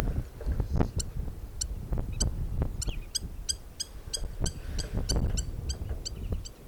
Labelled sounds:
Spur-winged Lapwing (Vanellus spinosus)
- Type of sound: call
- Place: Sakumono, Tema Metropolitan, Greater Accra Region, Ghana
- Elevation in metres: 0
- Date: 2001-01-31 11:00